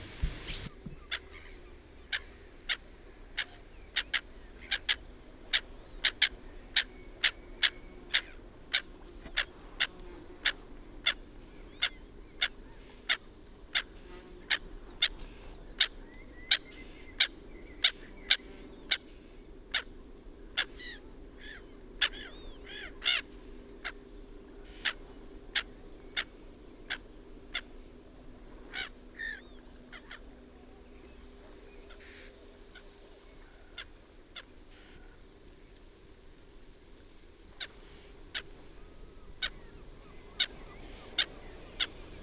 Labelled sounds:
Black-headed Gull (Chroicocephalus ridibundus)
- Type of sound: alarm call
- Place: Elleholm, Blekinge län, Sweden
- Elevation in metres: 0
- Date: 2023-06-18 18:25